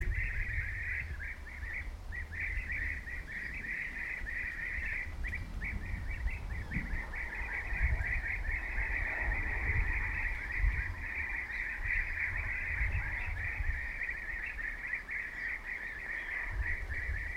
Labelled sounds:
European Bee-eater (Merops apiaster)
- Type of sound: call
- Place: Eğirdir, Eğirdir, Isparta, Turkey
- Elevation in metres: 900
- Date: 2023-09-28 21:30
- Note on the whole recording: The birds are preparing for the night roosting on poplar trees